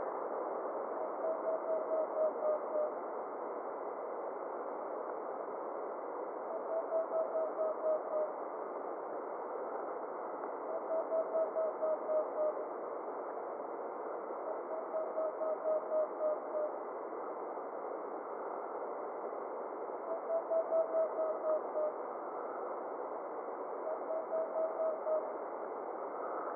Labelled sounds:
Whiskered Screech Owl (Megascops trichopsis)
- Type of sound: song
- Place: Reserva de la Chara Pinta (Tufted Jay Preserve), Sinaloa, Mexico
- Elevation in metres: 2200
- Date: 2022-12-19 19:30